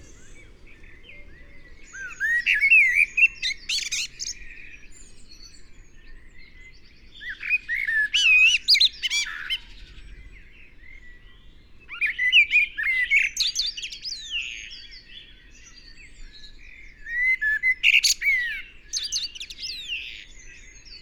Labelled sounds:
Common Blackbird (Turdus merula)
- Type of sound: song